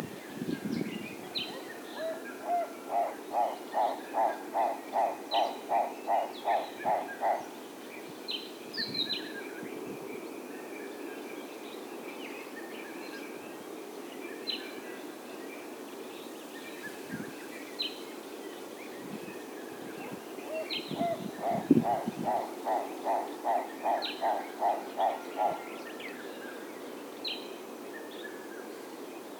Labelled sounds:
Purple-crested Turaco (Gallirex porphyreolophus)
- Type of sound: call
- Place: Ponta do Ouro, Matutuíne, Mozambique
- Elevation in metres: 0
- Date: 2018-11-22 05:00